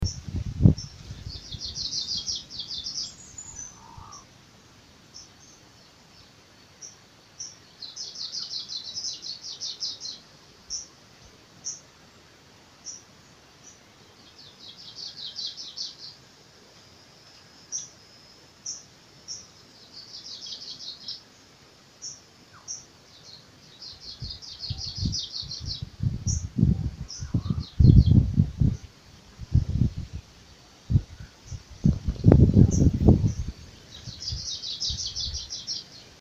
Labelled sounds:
Arctic Warbler (Phylloscopus borealis)
- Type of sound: song
- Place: Siau Island, Gunung Tamata, Indonesia
- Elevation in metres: 500
- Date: 2015-03-29 08:00
- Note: Bird was seen alone, eat fig fruit. Habitat: secondary forest mix with nutmeg and clove trees